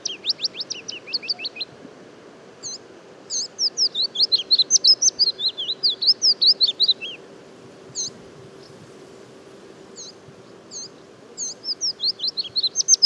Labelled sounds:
Willow Warbler (Phylloscopus trochilus)